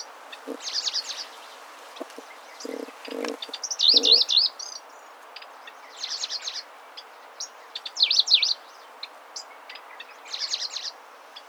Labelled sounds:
Styan's Grasshopper Warbler (Helopsaltes pleskei)
- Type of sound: song